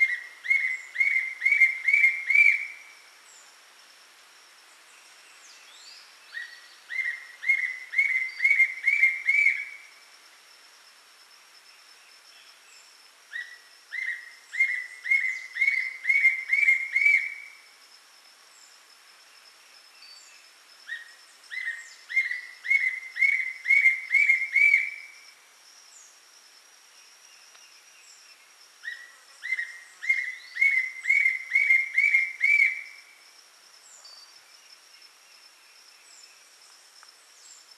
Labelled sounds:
Bright-rumped Attila (Attila spadiceus)
- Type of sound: song